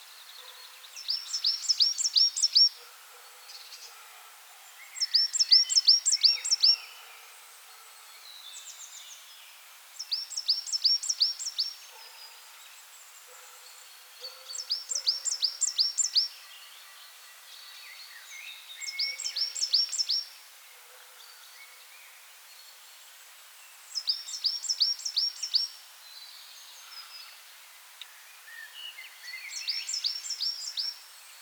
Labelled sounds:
Coal Tit (Periparus ater)
- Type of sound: call, song
- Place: Oberhavel (near Stechlin), Brandenburg, Germany
- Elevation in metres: 70
- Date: 2021-04-06 17:30
- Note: Bird was sitting in a birch, about 8m over ground; Tascam DR-100 MKiii + 40cm parabolic mic; wav: 48 kHz 24bit; 60s; mp3: 320kBps; HP1000Hz 24dB; 31s